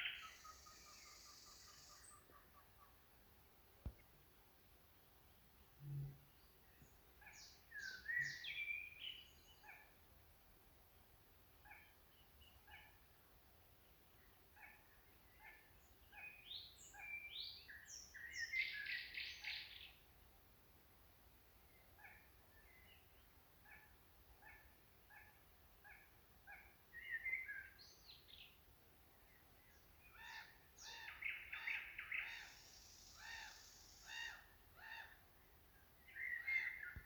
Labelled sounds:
Little Crake (Zapornia parva)
- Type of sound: song